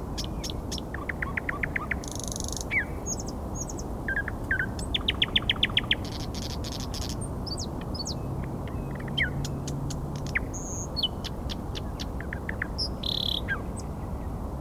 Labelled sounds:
Thrush Nightingale (Luscinia luscinia)
- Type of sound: song